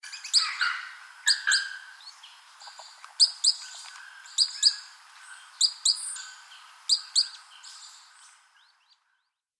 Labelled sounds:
Scaled Antbird (Drymophila squamata)
- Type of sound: call
- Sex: male
- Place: Mambucaba, Rio de Janeiro, Brazil
- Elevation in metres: 20
- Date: 2016-09-01 08:00